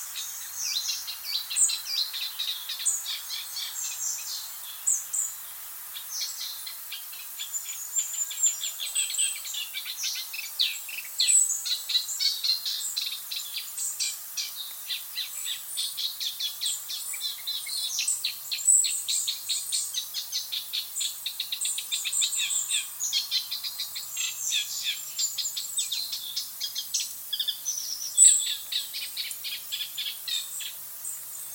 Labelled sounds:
Eurasian Reed Warbler (Acrocephalus scirpaceus)
- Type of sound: song